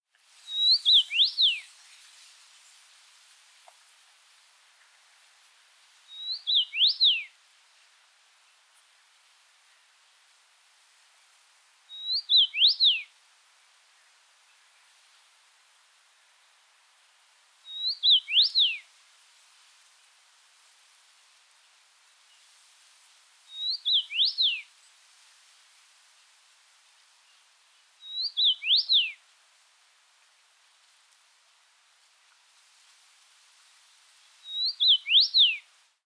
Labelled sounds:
Common Rosefinch (Carpodacus erythrinus)
- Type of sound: song
- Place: Vorpommern-Greifswald (near Bugewitz), Mecklenburg-Vorpommern, Germany
- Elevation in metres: 0
- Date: 2022-06-09 19:00